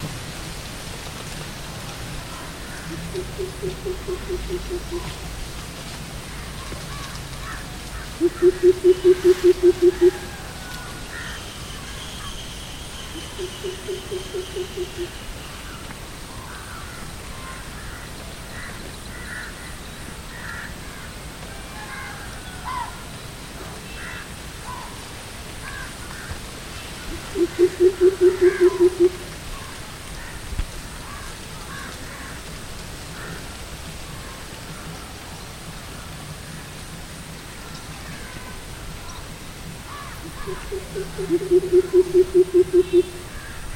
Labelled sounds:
Greater Coucal (Centropus sinensis)
- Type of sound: call
- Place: Ezhome, Kannur, Kerala, India
- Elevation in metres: 0
- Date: 2021-09-26 03:00